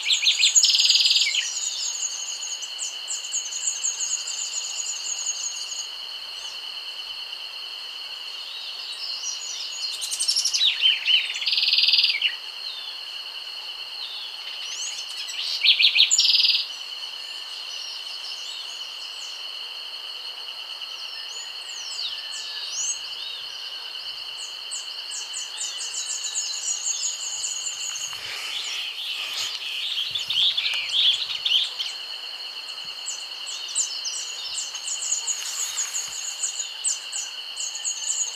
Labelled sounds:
House Wren (Troglodytes aedon)
- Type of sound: song